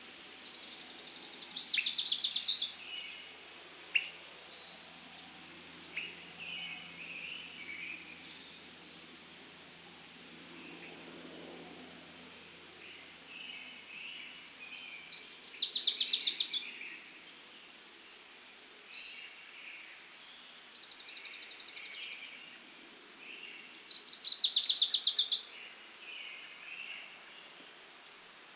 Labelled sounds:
Wilson's Warbler (Cardellina pusilla)
- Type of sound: song